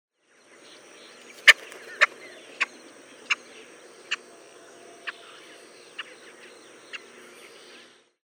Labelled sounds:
Boat-tailed Grackle (Quiscalus major)
- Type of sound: flight call
- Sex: male
- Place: Viera Wetlands, Florida, United States
- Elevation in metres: 10
- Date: 2013-07-11 07:31